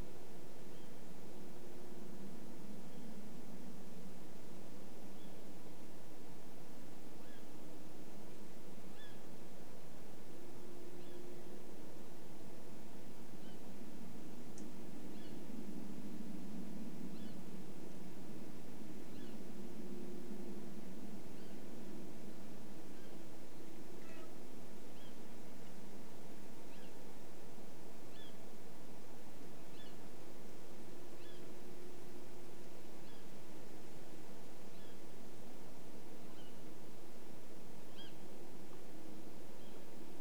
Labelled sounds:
Tawny Owl (Strix aluco)